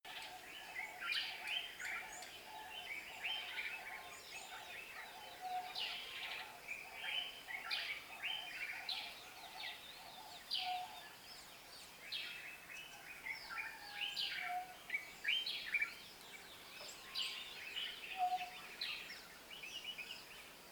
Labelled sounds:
African Blue Flycatcher (Elminia longicauda)
- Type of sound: song
- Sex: male
- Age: adult
- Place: Mbam et Djerem National Park, WCS headquarters, Cameroon
- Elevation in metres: 850
- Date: 2019-03-13 06:00
- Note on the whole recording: Same male as XC530242